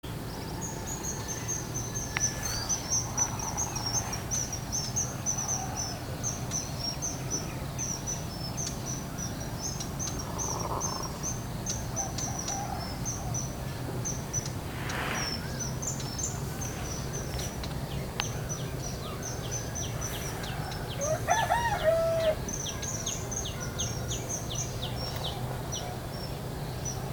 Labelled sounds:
Common Kingfisher (Alcedo atthis)
- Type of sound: flight call
- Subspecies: bengalensis
- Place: Tatkon, Yamethin, Naypyidaw Union Territory, Myanmar
- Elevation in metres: 440
- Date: 2015-10-29 08:00